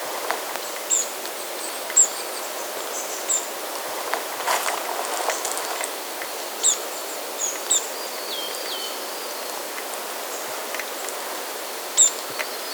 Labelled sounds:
Olive-backed Pipit (Anthus hodgsoni)
- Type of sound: call
- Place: Baikal Ringing Station, Tankhoy, Irkutsk, Russian Federation
- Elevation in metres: 440
- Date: 2018-05-15 17:50